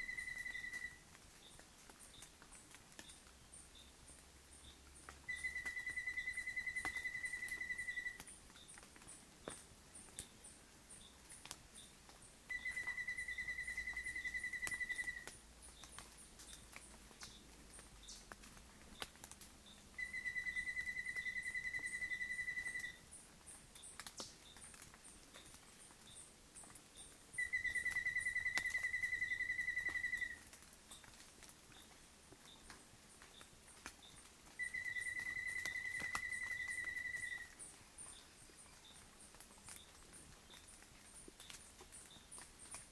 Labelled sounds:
Chestnut Antpitta (Grallaria blakei)
- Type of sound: song